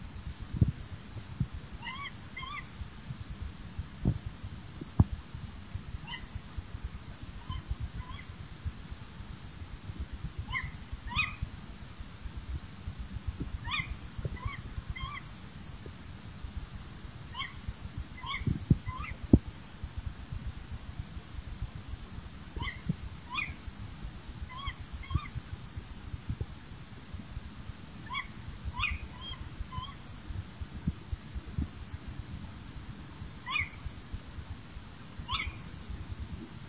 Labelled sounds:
Tawny Owl (Strix aluco)
- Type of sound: alarm call
- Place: Über Den Höfen street, Göttingen, Niedersachsen, Germany
- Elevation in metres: 180
- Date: 2017-09-29 22:00
- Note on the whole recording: Same individual as XC388036